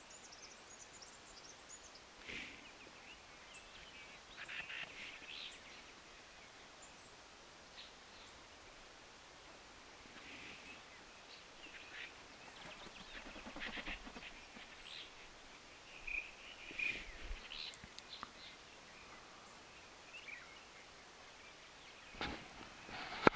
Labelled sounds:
Cape Batis (Batis capensis)
- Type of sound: call